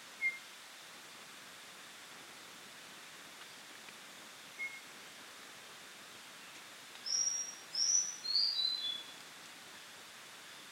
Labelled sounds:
Sulawesi Fantail (Rhipidura teysmanni)